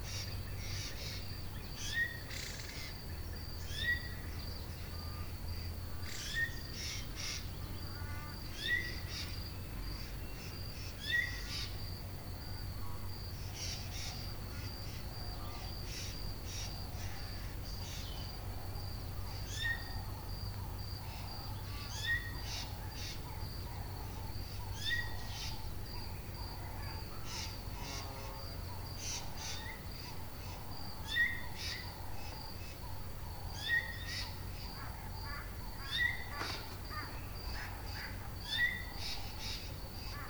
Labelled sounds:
Collared Palm Thrush (Cichladusa arquata)
- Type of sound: call